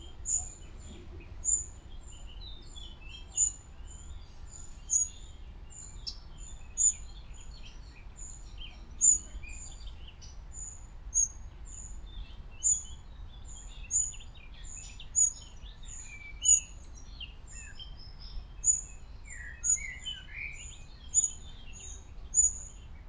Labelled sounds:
Eurasian Wren (Troglodytes troglodytes)
- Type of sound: begging call
- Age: juvenile
- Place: Dahme-Spreewald (near Königs Wusterhausen), Brandenburg, Germany
- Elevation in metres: 40
- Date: 2020-06-05 11:56
- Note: 1 juv